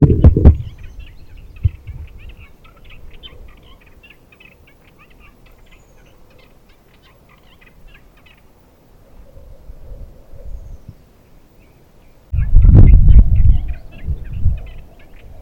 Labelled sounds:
Olive-tree Warbler (Hippolais olivetorum)
- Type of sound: song
- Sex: male
- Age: adult
- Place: Yahyalı, Kayseri, Turkey
- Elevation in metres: 1500
- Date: 2021-05-21 14:00